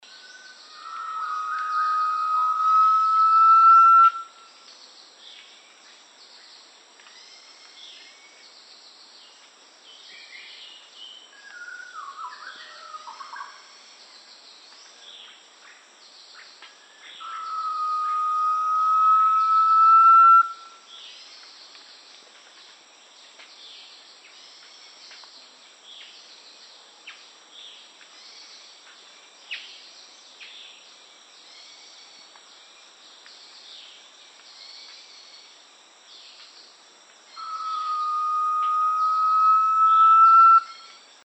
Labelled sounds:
Black-crowned Pitta (Erythropitta ussheri)
- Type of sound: song
- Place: Kinabatangan Jungle Camp, Sabah, Malaysia
- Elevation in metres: 20
- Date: 2008-06-17